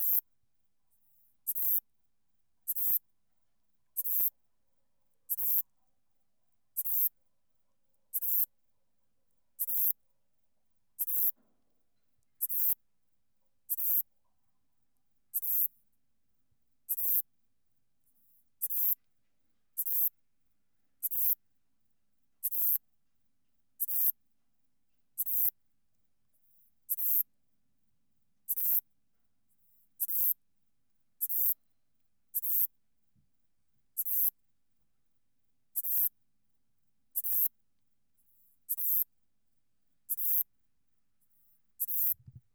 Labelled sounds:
Ephippiger diurnus
- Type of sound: calling song